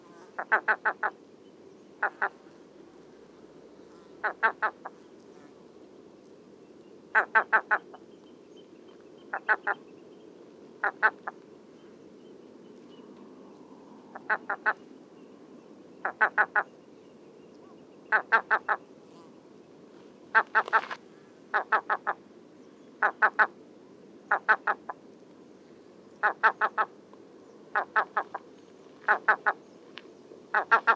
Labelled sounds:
Great Black-backed Gull (Larus marinus)
- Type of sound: alarm call, call
- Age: adult
- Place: Stuvika, Karlsøy, Troms og Finnmark, Norway
- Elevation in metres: 0
- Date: 2023-07-14 11:00
- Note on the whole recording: Mic placed below the perch (pylon) ab 10 mtrs away